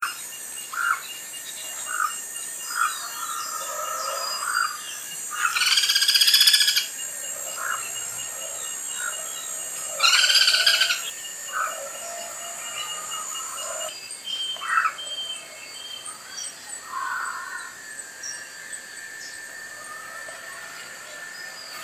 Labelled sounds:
Guira Cuckoo (Guira guira)
- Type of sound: call
- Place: Reserva do Setor Sítio de Recreio Caraíbas-Goiânia, Goiás, Brazil
- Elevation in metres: 750
- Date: 2020-10-12 10:05